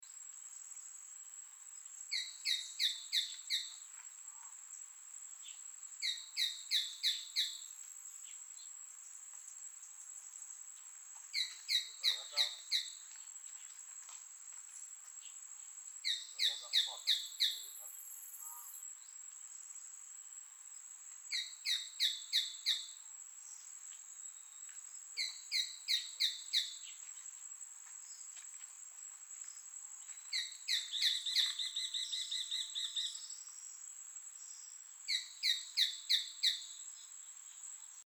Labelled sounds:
Western Woodhaunter (Automolus virgatus)
- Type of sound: call
- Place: Rio Silanche Bird Sanctuary, Puerto Quito, Pichincha, Ecuador
- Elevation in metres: 400
- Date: 2021-10-24 11:30
- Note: recorded by Samsung Galxy A5(2017)- SM-A520F